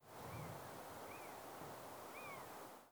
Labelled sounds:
Eurasian Jay (Garrulus glandarius)
- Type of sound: call
- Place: MONT Route de Wibrin (near Mont-Houffalize), Luxembourg, Wallonie, Belgium
- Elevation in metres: 440
- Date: 2018-11-11 07:42